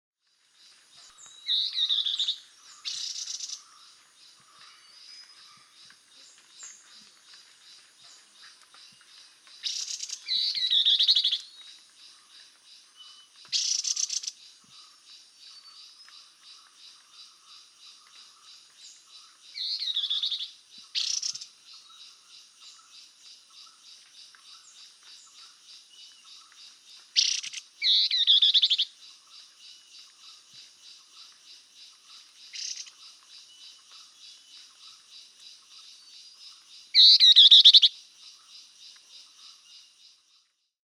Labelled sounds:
Grey-throated Babbler (Stachyris nigriceps)
- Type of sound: call
- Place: Telecom loop. Fraser's Hill (Bukit Fraser), Pahang, Malaysia
- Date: 2014-05-25 08:00